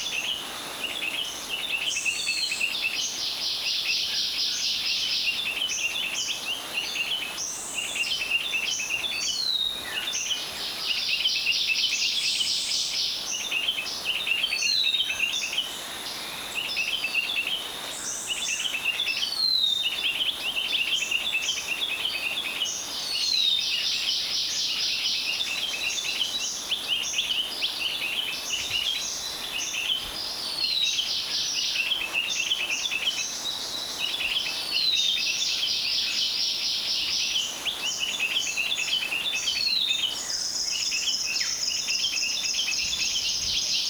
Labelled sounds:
Dapple-throat (Arcanator orostruthus)
- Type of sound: song